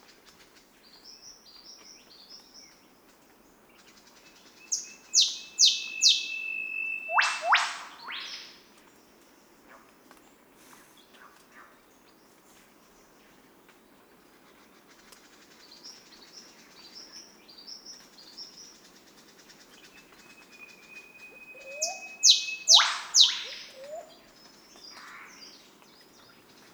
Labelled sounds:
Rufous Scrubbird (Atrichornis rufescens)
- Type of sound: song